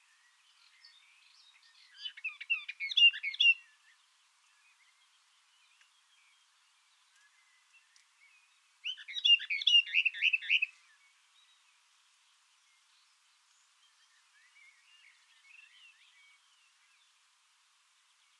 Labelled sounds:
Western Orphean Warbler (Curruca hortensis)
- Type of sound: song
- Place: Cheval-Blanc, Vaucluse, Provence-Alpes-Côte d'Azur, France
- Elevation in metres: 480
- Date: 2019-06-10 08:00